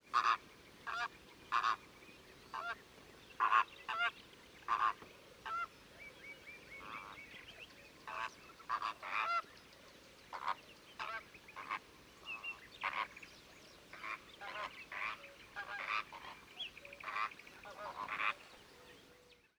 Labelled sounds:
Greater Flamingo (Phoenicopterus roseus)
- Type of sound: flight call
- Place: Arrondissement d'Arles (near Arles), Bouches-du-Rhone, Provence-Alpes-Côte d'Azur, France
- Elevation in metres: 0
- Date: 2021-05-21 08:00